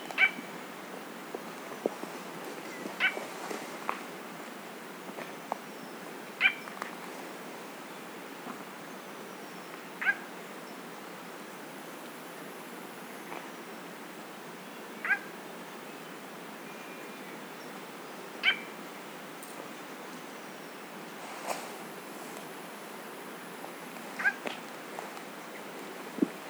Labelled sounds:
Blue-crowned Chlorophonia (Chlorophonia occipitalis)
- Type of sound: call